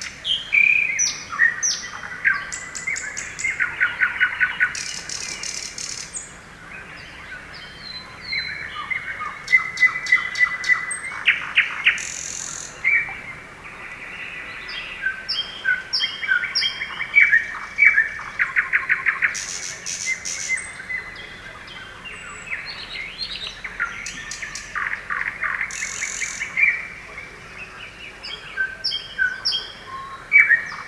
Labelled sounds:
Thrush Nightingale (Luscinia luscinia)
- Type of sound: song